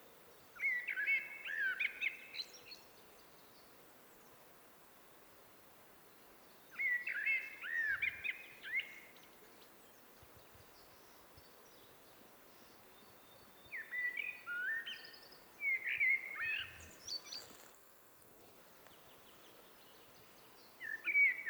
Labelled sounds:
Common Blackbird (Turdus merula)
- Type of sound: song